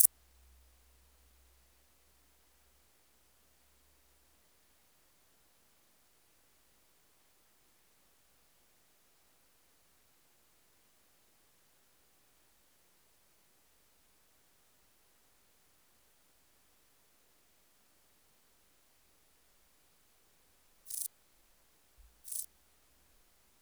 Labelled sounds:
Common Straw Grasshopper (Euchorthippus declivus)
- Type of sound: calling song